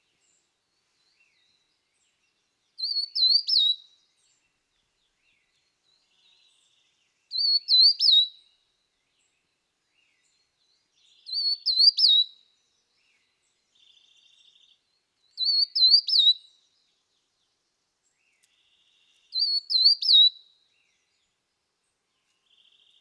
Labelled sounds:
Bar-throated Minla (Actinodura strigula)